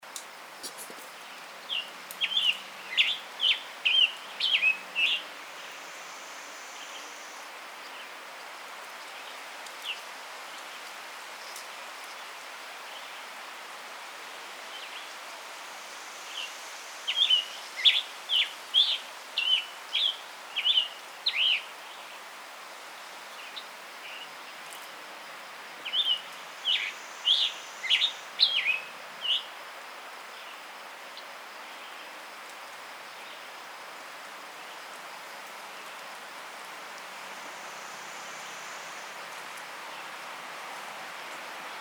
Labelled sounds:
Scarlet Tanager (Piranga olivacea)
- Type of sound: song
- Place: Wildcat Mountain WMA, Morris Co, NJ, United States
- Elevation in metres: 280
- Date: 2012-05-11 14:45
- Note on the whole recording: Natural song from an adult male that was 4m up in short ridgetop hickory woodland. Not moving much, and singing leisurely. Some wind